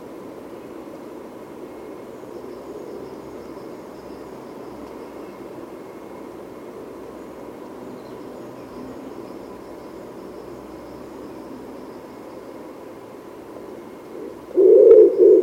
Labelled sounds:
Common Wood Pigeon (Columba palumbus)
- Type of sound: song